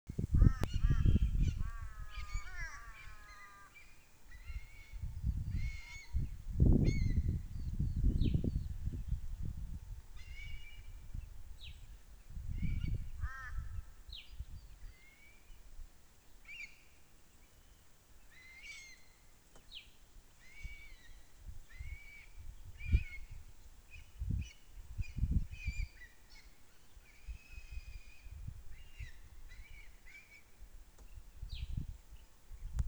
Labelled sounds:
Black-breasted Buzzard (Hamirostra melanosternon)
- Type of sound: call
- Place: Florina, Katherine Municipality, Northern Territory, Australia
- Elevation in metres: 110
- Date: 2023-05-22 09:00